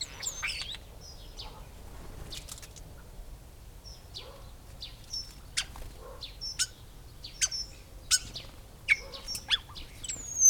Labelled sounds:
Common Starling (Sturnus vulgaris)
- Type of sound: call